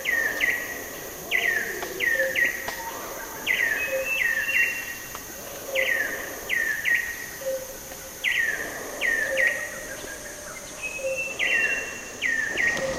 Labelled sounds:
Fire-crested Alethe (Alethe castanea)
- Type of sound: call